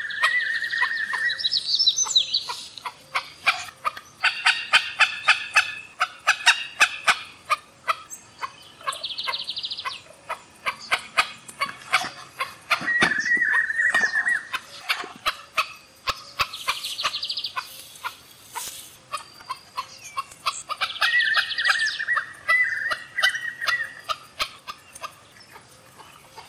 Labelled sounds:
Grey-cowled Wood Rail (Aramides cajaneus)
- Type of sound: alarm call